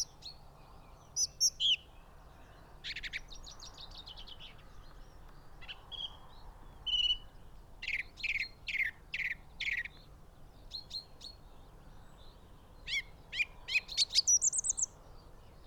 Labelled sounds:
Song Thrush (Turdus philomelos)
- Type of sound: song